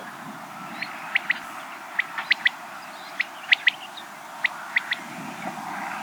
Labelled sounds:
Common Quail (Coturnix coturnix)
- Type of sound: call
- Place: Zwevegem, West-Vlaanderen, Vlaams Gewest, Belgium
- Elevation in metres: 60
- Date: 2015-05-11 09:30